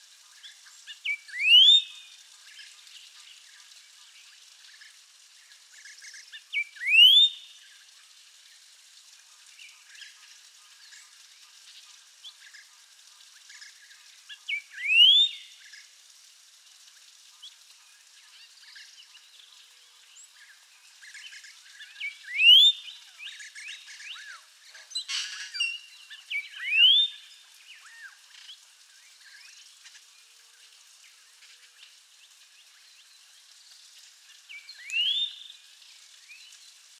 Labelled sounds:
Cinnamon-bellied Saltator (Saltator grandis)